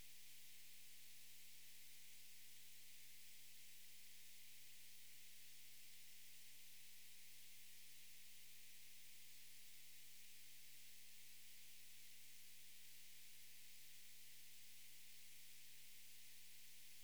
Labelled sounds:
Anelytra furcata
- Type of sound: calling song
- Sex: male
- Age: adult
- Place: Nakhon Ratchasima, Khao Yai, Nam Tok Pakluai Mai (Orchid waterfall), Thailand
- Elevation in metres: 650
- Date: 1996-05-17
- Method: studio recording
- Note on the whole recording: Filename: anfu9602_250.wav; light: no lamp; tape no.: KG96-1; beginnt mit leisem Gesang